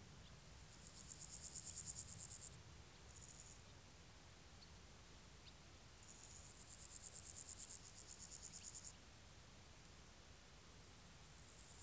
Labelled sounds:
Meadow Grasshopper (Pseudochorthippus parallelus)